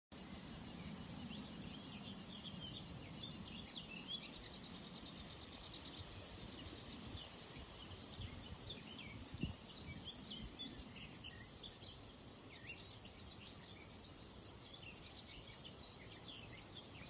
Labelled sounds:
Common Grasshopper Warbler (Locustella naevia)
- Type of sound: song
- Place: Strängnäs Municipality, Södermanlands län, Sweden
- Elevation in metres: 10
- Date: 2019-05-30 07:00